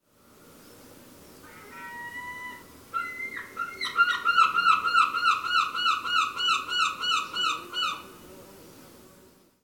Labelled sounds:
European Herring Gull (Larus argentatus)
- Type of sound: song
- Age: adult
- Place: Islay (near Port Ellen), Argyll and Bute Council, Scotland, United Kingdom
- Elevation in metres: 0
- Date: 2020-08-31 08:25